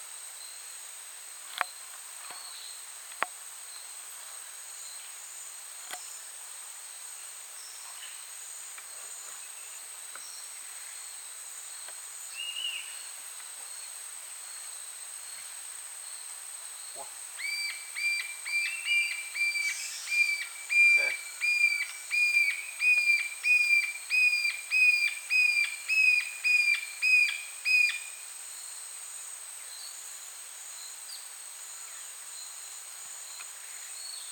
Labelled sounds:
White-chinned Jacamar (Galbula tombacea)
- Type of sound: call